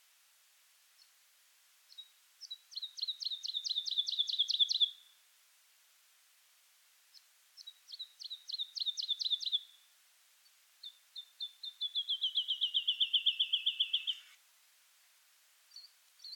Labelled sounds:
Woodlark (Lullula arborea)
- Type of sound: song